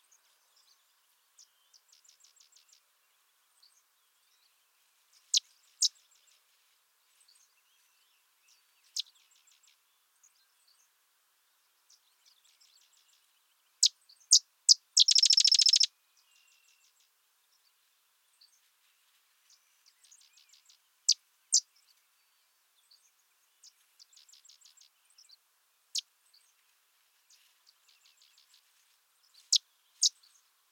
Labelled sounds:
Sedge Wren (Cistothorus stellaris)